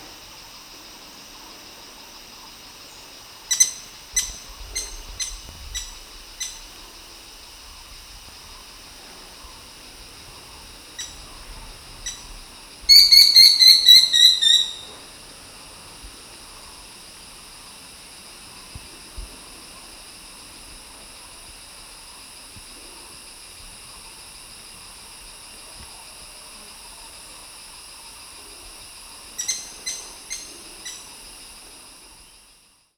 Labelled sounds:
Maroon Woodpecker (Blythipicus rubiginosus)